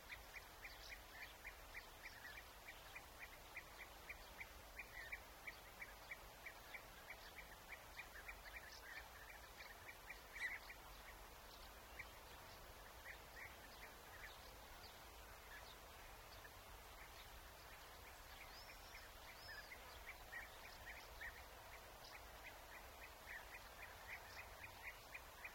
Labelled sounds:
European Bee-eater (Merops apiaster)